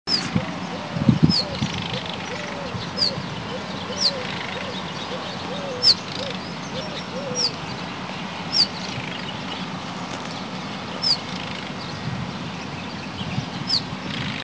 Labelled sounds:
White-throated Robin (Irania gutturalis)
- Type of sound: alarm call, call
- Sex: male
- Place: Al Gharbia, Abu Dhabi, United Arab Emirates
- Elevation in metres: 0
- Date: 2014-03-27 01:30